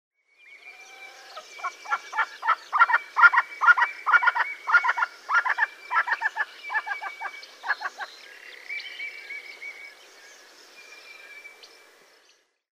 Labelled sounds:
Cape Spurfowl (Pternistis capensis)
- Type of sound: song
- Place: South of Swellendam, Western Cape, South Africa
- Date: 2017-09-28 16:00